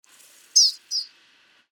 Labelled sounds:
White-winged Snowfinch (Montifringilla nivalis)
- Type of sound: alarm call, flight call
- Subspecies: nivalis
- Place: Sölden, Imst, Tirol, Austria
- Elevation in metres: 2100
- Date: 2020-02-19 12:00